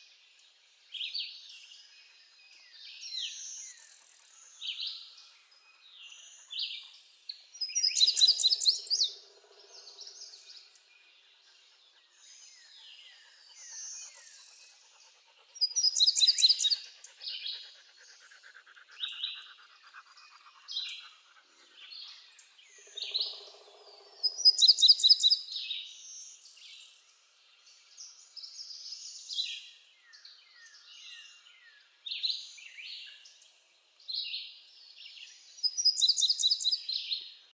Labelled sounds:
Indigo Bunting (Passerina cyanea)
- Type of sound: song